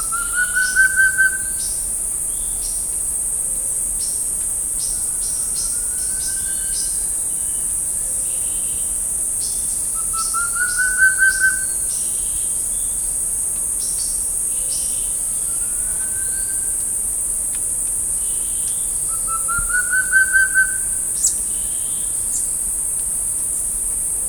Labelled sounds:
Streak-chested Antpitta (Hylopezus perspicillatus)